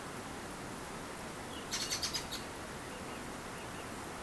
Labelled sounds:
Ring Ouzel (Turdus torquatus)
- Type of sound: alarm call, call, flight call, outburst, trill
- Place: Le Reposoir, Haute-Savoie, Rhone-Alpes, France
- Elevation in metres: 1600
- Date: 2020-06-12 05:00